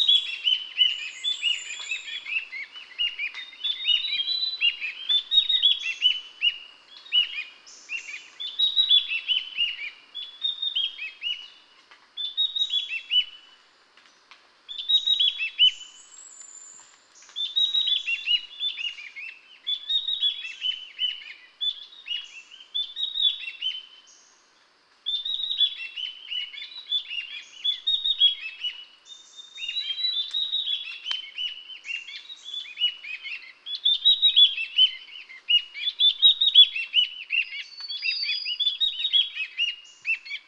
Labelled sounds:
Mountain Wren-Babbler (Gypsophila crassa)
- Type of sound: song